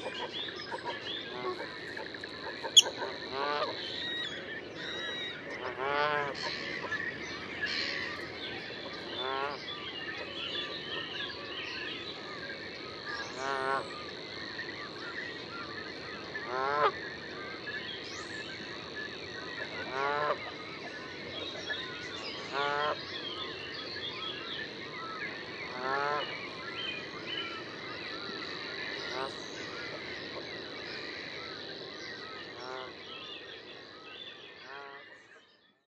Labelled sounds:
Canada Goose (Branta canadensis)